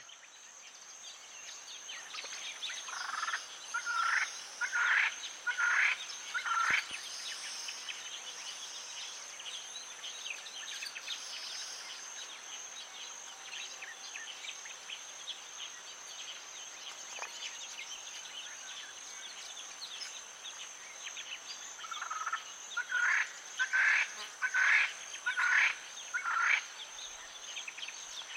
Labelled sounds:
Double-spurred Spurfowl (Pternistis bicalcaratus)
- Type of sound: song
- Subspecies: bicalcaratus
- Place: Obala, Centre, Cameroon
- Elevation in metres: 550
- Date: 2014-12-13 07:30
- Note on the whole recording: Not 100% sure of identity - Scaly Francolin is also possible here but recording better matches Double-spurred Francolin